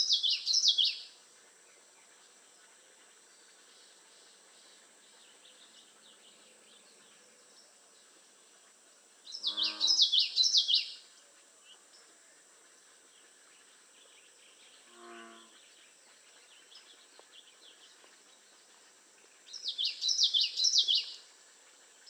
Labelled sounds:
American Yellow Warbler (Setophaga aestiva)
- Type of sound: song